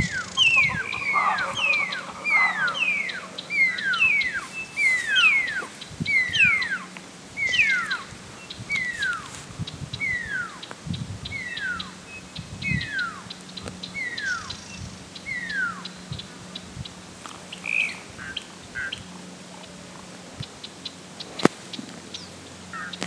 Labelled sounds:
Pearl-spotted Owlet (Glaucidium perlatum)
- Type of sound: call